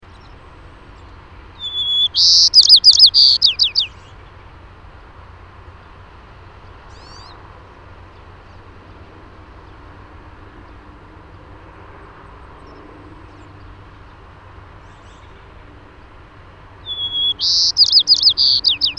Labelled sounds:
White-crowned Sparrow (Zonotrichia leucophrys)
- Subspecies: pugetensis